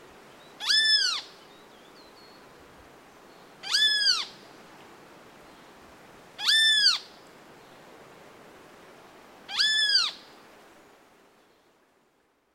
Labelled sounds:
Great Kiskadee (Pitangus sulphuratus)
- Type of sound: alarm call
- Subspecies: sulphuratus
- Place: Salines de Montjoly, French Guiana
- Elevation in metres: 10
- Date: 2017-08-30 11:30